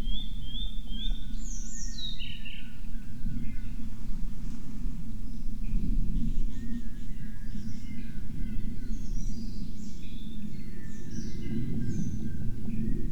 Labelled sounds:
Palani Laughingthrush (Montecincla fairbanki)
- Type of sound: song